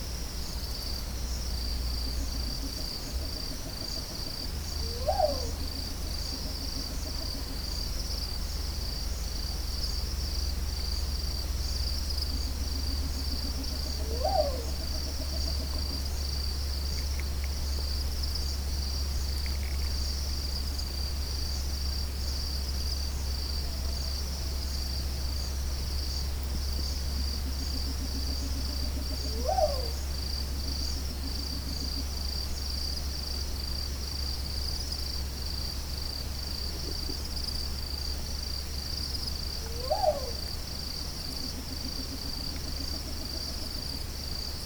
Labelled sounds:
African Wood Owl (Strix woodfordii)
- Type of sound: call